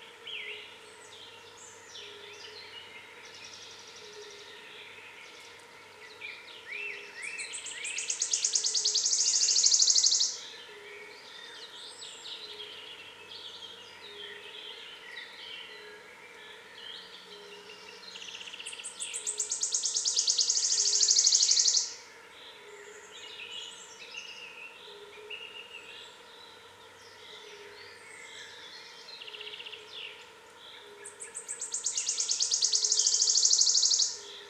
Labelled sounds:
Wood Warbler (Phylloscopus sibilatrix)
- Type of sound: song